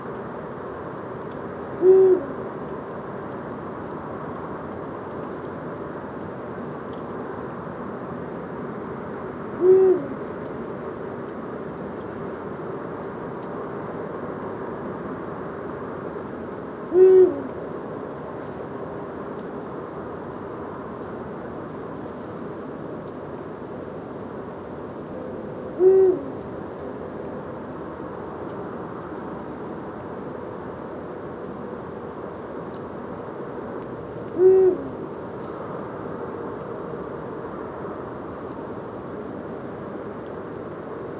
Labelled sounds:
Eurasian Eagle-Owl (Bubo bubo)
- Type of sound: song
- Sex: male
- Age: adult
- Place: In the Auxois, Côte d'or, France
- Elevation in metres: 400
- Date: 2022-01-25 17:58